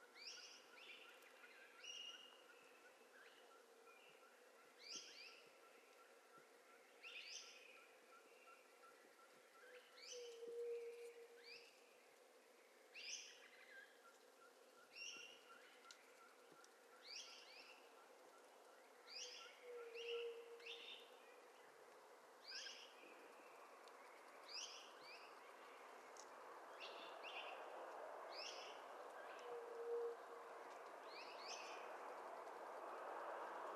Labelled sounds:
White-tipped Dove (Leptotila verreauxi)
- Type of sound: song